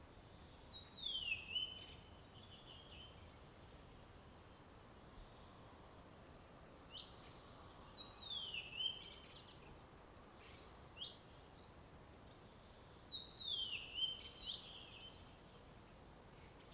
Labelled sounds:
Redwing (Turdus iliacus)
- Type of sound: song
- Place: Pajala Camping, Pajala Municipality, Norrbottens län, Sweden
- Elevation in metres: 160
- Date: 2022-06-22 16:00